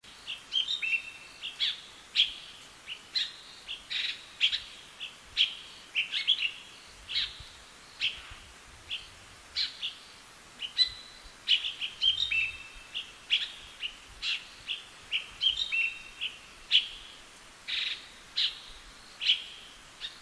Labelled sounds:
Chestnut Bulbul (Hemixos castanonotus)
- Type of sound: song
- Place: ChangTang Liuzhou, GuangXi Province, China
- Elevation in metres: 60
- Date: 2009-02-14 16:30